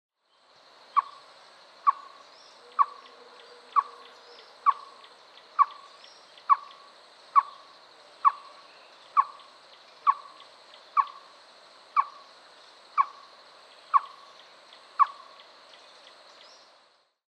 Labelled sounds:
Green Barbet (Stactolaema olivacea)
- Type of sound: song
- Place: Amani nature reserve, Tanga, Tanzania
- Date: 2019-11-05 07:30